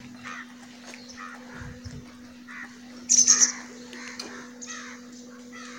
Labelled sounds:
White Wagtail (Motacilla alba)
- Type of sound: call
- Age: adult
- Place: Shahajpuri, Jabalpur, Madhya Pradesh, India
- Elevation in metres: 400
- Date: 2020-02-04 12:00